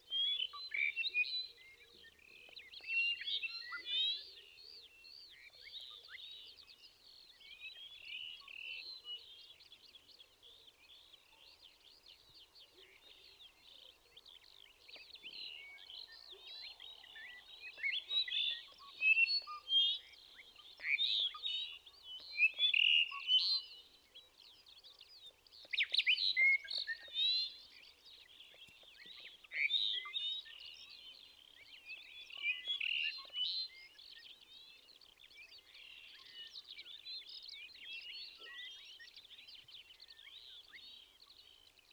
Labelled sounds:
Dupont's Lark (Chersophilus duponti)
- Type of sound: song